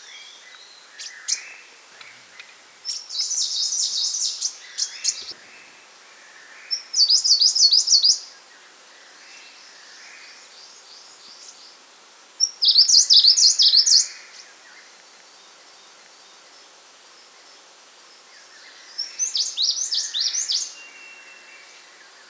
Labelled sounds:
Blyth's Leaf Warbler (Phylloscopus reguloides)
- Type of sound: song